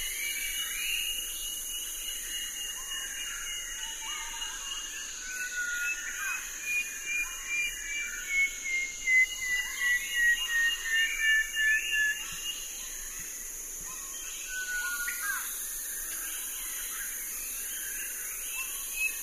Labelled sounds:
Yellow Longbill (Macrosphenus flavicans)